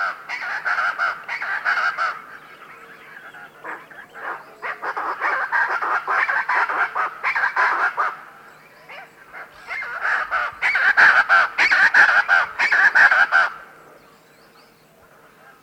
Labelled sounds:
Chaco Chachalaca (Ortalis canicollis)
- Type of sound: song